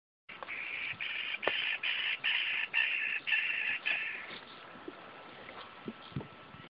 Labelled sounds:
Black Rail (Laterallus jamaicensis)
- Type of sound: growl
- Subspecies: salinasi
- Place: RM, Chile
- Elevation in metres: 400
- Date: 2007-12-27 12:18
- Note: Chilean name: pidencito. Gruñido